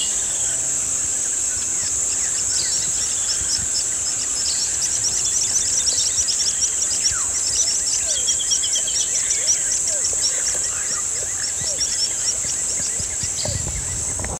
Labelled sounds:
Swallow-winged Puffbird (Chelidoptera tenebrosa)